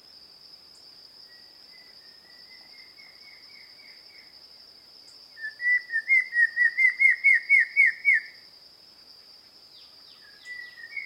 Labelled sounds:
White-browed Antpitta (Hylopezus ochroleucus)
- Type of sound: song